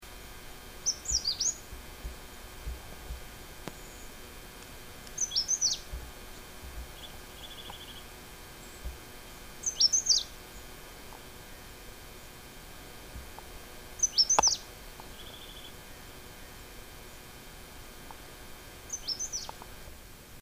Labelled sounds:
Ashy-throated Warbler (Phylloscopus maculipennis)
- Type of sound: song
- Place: Mount Victoria, Myanmar
- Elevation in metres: 2500
- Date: 2011-01-16 11:00